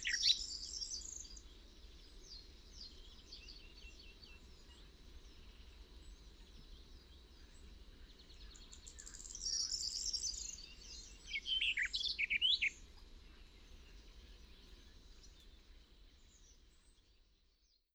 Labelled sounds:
Barred Warbler (Curruca nisoria)
- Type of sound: song